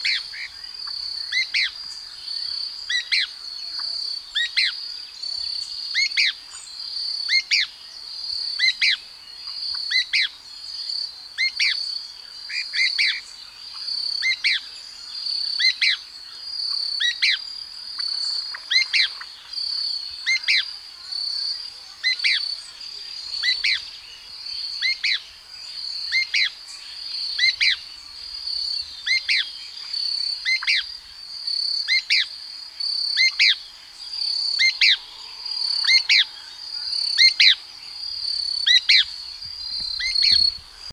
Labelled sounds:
Pale-breasted Spinetail (Synallaxis albescens)
- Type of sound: song